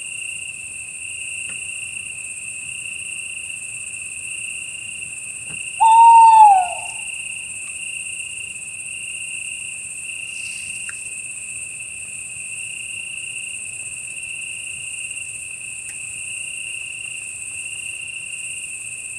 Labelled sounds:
Tawny Owl (Strix aluco)
- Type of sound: song